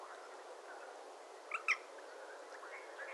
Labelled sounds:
Common Moorhen (Gallinula chloropus)
- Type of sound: call
- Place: Arrondissement de Caen (near Saint-Pierre-du-Jonquet), Calvados, Normandy, France
- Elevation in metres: 0
- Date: 2024-04-08 05:58